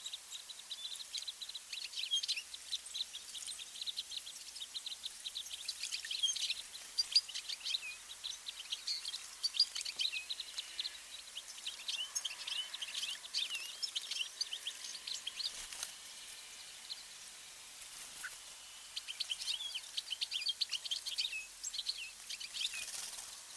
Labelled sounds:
European Goldfinch (Carduelis carduelis)